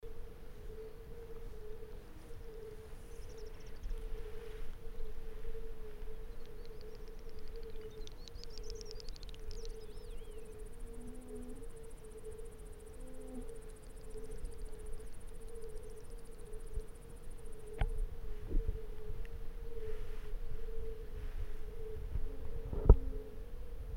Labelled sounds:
Great Snipe (Gallinago media)
- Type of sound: song
- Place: Warmia i Mazury, Poland
- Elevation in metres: 100
- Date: 2019-06-29 21:00